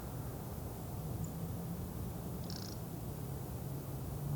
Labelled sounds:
Mistle Thrush (Turdus viscivorus)
- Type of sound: flight call
- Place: Arnhem, Arnhem, Gelderland, Netherlands
- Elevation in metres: 10
- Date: 2015-10-27 01:07